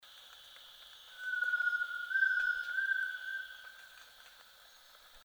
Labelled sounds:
Variegated Tinamou (Crypturellus variegatus)
- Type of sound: song
- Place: União Biological Reserve, Casimiro de Abreu / Rio das Ostras, Rio de Janeiro, Brazil
- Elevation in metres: 50
- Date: 2015-04-23 17:17